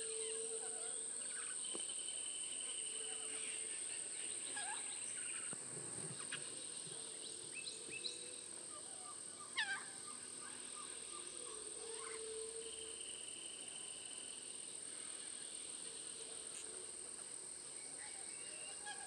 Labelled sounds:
White-fronted Amazon (Amazona albifrons)
- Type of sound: call